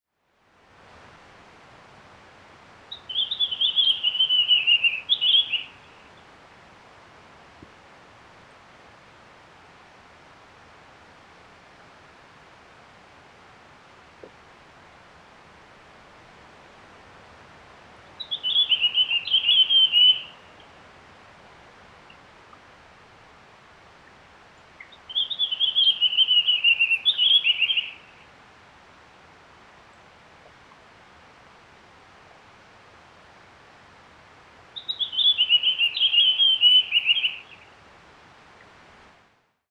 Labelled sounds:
Pine Grosbeak (Pinicola enucleator)
- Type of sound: call
- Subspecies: enucleator
- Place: Ridder, Ivanovskiy Mountains, Kazakhstan
- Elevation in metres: 1300
- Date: 2013-06-29 09:00